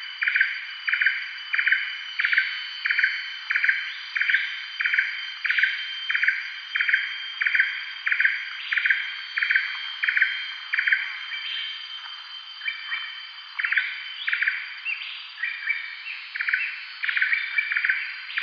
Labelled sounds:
Blue-eared Barbet (Psilopogon duvaucelii)
- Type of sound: song